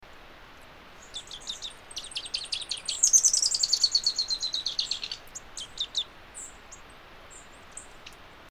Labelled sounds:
Marcapata Spinetail (Cranioleuca marcapatae)
- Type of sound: song
- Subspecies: marcapatae
- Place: Carrizales, Abra Malaga Area, Cusco, Peru
- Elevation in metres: 3500
- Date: 2011-03-24 08:00